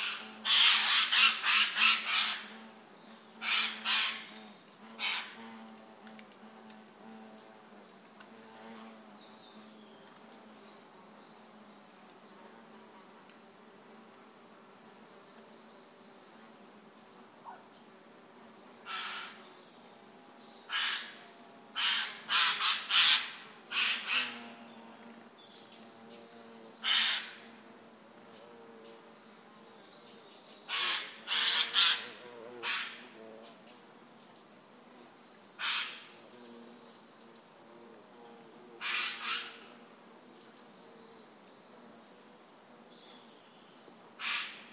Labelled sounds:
Eurasian Jay (Garrulus glandarius)
- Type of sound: call